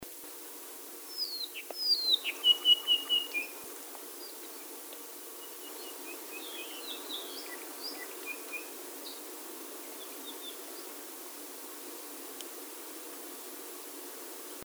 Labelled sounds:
Apapane (Himatione sanguinea)
- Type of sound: song
- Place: Alaka'i Swamp trail, Kaua'i, Hawaii, United States
- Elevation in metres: 1225
- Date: 2000-12-23 13:45